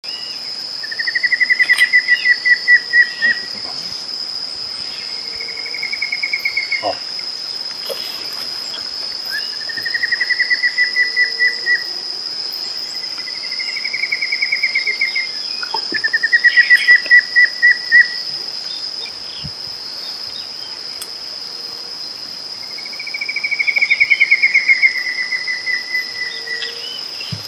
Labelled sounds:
Straight-billed Woodcreeper (Dendroplex picus)
- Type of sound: song
- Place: Britânia, Goiás, Brazil
- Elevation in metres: 280
- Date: 2018-05-19 7:06